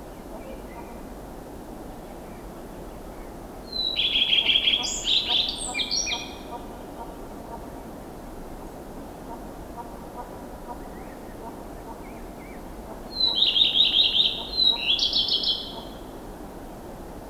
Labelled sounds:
Common Redstart (Phoenicurus phoenicurus)
- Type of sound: song